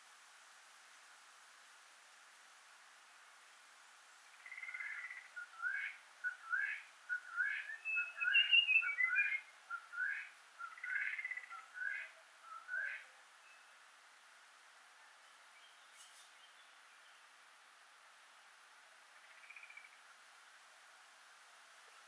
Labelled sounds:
White-crowned Robin-Chat (Cossypha albicapillus)